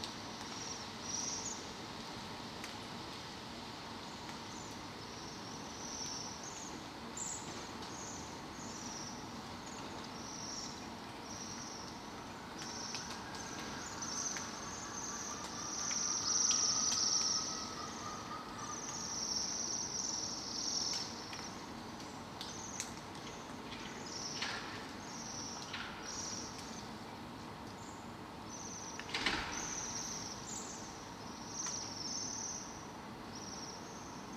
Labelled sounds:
Bohemian Waxwing (Bombycilla garrulus)